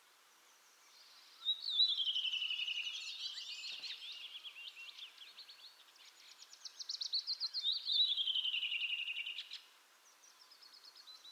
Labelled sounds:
Redwing (Turdus iliacus)
- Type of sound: song
- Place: Hamre stadion, Vannøya, Karlsøy, Troms, Norway
- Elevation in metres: 20
- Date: 2015-06-15 03:00